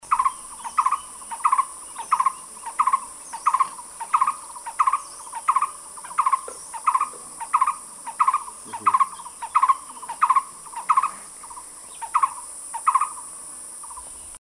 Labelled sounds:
Blue-throated Barbet (Psilopogon asiaticus)
- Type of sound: song
- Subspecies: davisoni
- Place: Kaeng Krachan National Park, Panoenthung Campsite, Km 30-32, Phetchaburi, Thailand
- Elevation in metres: 925
- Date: 2012-01-25
- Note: From a fairy close bird behind the picnic area